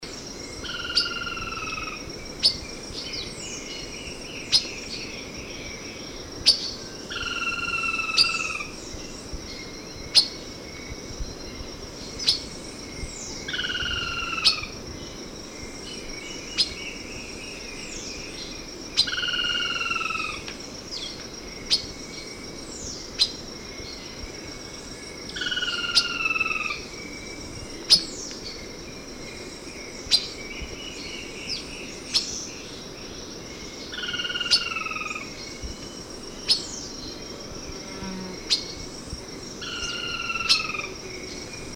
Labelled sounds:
Chestnut-crowned Foliage-gleaner (Automolus rufipileatus)
- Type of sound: song
- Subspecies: consobrinus
- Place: Napo: Estero Ayapata 3.5.km WSW Archidona, Ecuador
- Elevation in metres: 600
- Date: 1991-09-29 06:25